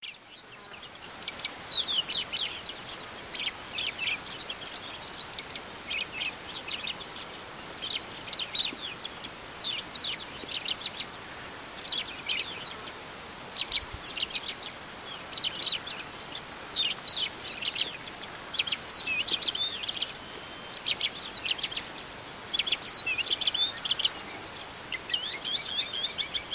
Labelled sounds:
Melodious Lark (Mirafra cheniana)
- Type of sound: song
- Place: Cradock, Stormberg District, Eastern Cape, South Africa
- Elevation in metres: 1300
- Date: 2018-02-09 07:30
- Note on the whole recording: Melodious Lark imitating multiple other species